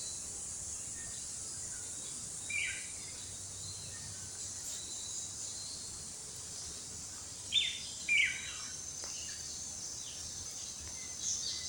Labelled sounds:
Scarlet-rumped Cacique (Cacicus microrhynchus)
- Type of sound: song